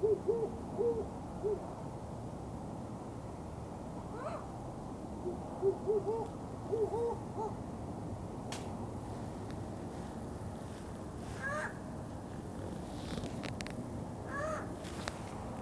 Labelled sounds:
Great Horned Owl (Bubo virginianus)
- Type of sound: call